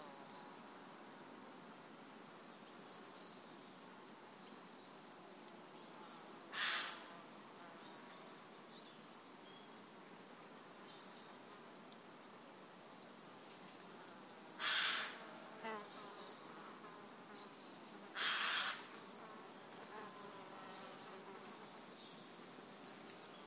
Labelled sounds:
Eurasian Jay (Garrulus glandarius)
- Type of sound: call